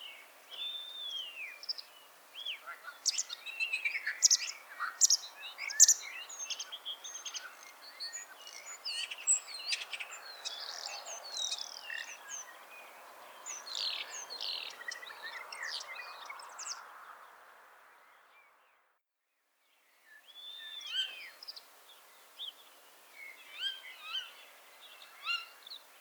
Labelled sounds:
Common Starling (Sturnus vulgaris)
- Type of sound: song